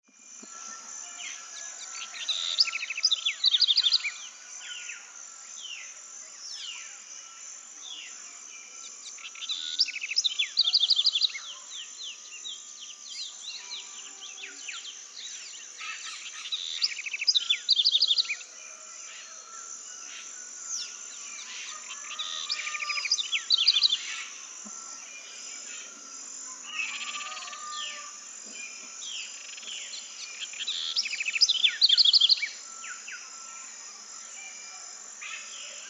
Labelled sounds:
House Wren (Troglodytes aedon)
- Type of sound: call, song
- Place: Fauna Forever Base, Puerto Maldonado, Madre de Dios, Peru
- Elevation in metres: 180
- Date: 2013-02-19 05:46